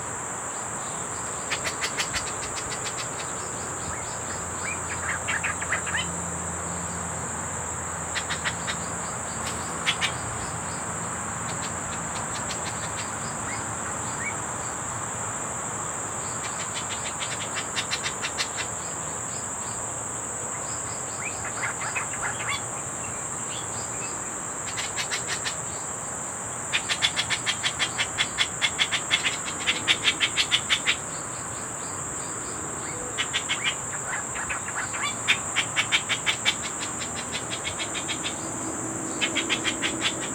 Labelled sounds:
Yellow-throated Leaflove (Atimastillas flavicollis)
- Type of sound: song